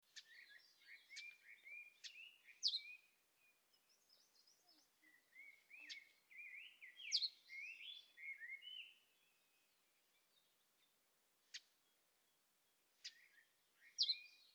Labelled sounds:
Russet Sparrow (Passer cinnamomeus)
- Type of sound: call
- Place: 木鱼, Hubei Province Shen Nongjia NR, China
- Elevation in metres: 1400
- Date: 2023-05-15 06:19